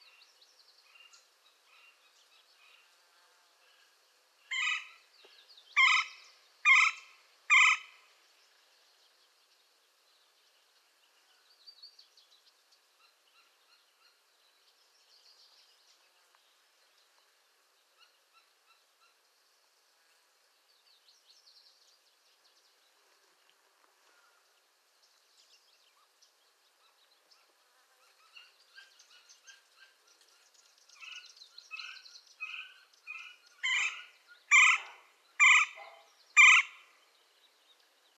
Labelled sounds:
Gila Woodpecker (Melanerpes uropygialis)